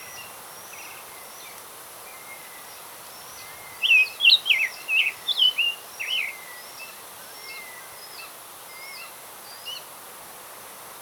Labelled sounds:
Summer Tanager (Piranga rubra)
- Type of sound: song